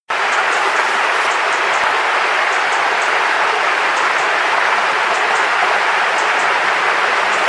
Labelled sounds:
Pacific Wren (Troglodytes pacificus)
- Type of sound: call
- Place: Confluence of Tonto and Horton Creeks, Tonto National Forest, Gila County, Arizona, United States
- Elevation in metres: 1700
- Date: 2012-12-02 11:00